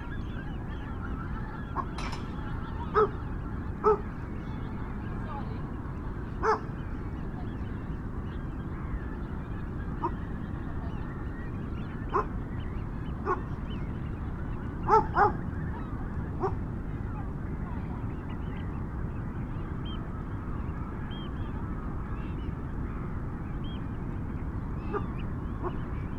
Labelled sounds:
Pink-footed Goose (Anser brachyrhynchus)